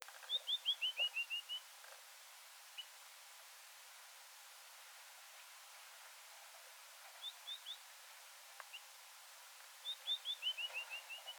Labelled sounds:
White-browed Scrub Robin (Cercotrichas leucophrys)
- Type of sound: song
- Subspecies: vulpina
- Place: Lions Bluff, Lumo Conservancy, Taita-Taveta County, Kenya
- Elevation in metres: 1100
- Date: 2017-10-20 08:42